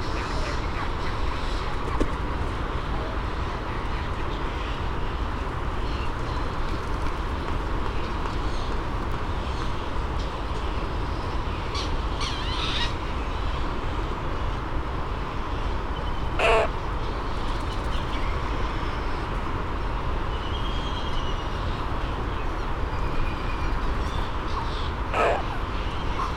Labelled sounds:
Bonin Petrel (Pterodroma hypoleuca)